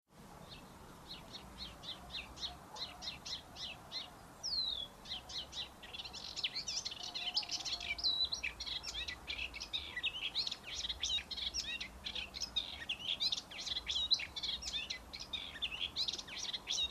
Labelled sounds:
Melodious Warbler (Hippolais polyglotta)
- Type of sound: song
- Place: Sete Fontes, São Victor (near Braga) Braga, Portugal
- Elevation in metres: 220
- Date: 2019-05-16 12:52